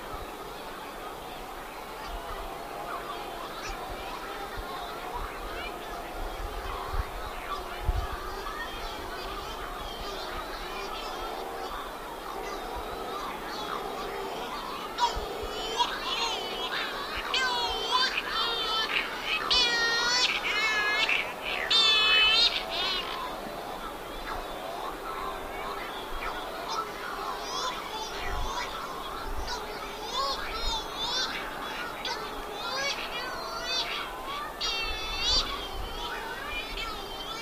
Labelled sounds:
Scopoli's Shearwater (Calonectris diomedea)
- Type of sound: song